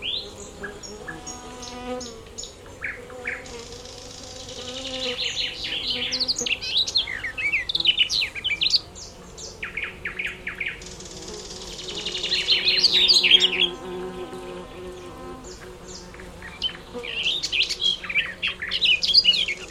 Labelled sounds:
Garden Warbler (Sylvia borin)
- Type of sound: song